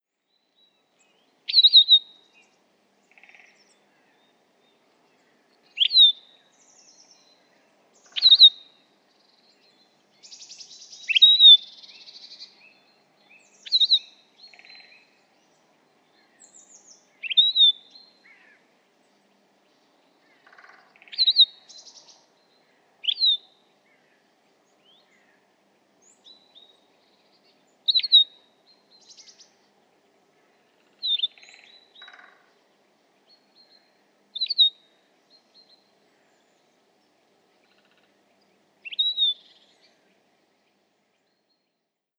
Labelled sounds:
Pine Grosbeak (Pinicola enucleator)
- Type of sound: call
- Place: Baggböle, Umeå, Västerbottens län, Sweden
- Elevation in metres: 10
- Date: 2022-01-24 09:00